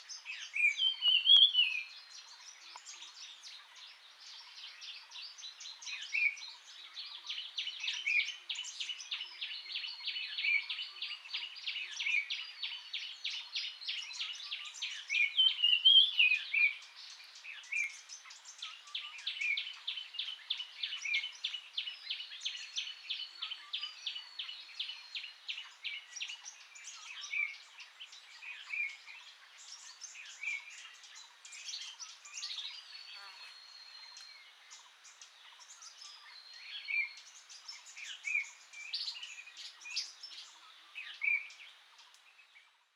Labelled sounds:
Brown-cheeked Fulvetta (Alcippe poioicephala)
- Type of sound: call, song
- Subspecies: alearis
- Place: Nam Nern Night Safari, Houaphanh, Laos
- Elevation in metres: 600
- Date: 2022-04-12 07:00
- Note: Also probably Sooty-headed Bulbul and a scimitar-babbler sp. in background